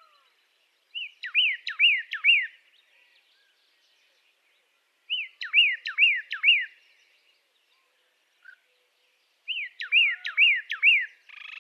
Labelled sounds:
Pyrrhuloxia (Cardinalis sinuatus)
- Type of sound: song